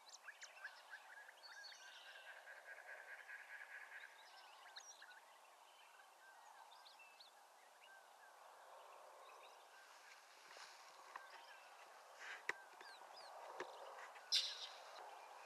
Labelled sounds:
Curve-billed Thrasher (Toxostoma curvirostre)